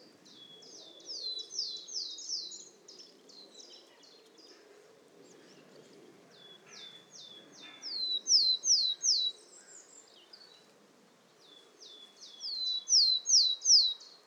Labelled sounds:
Willow Tit (Poecile montanus)
- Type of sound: song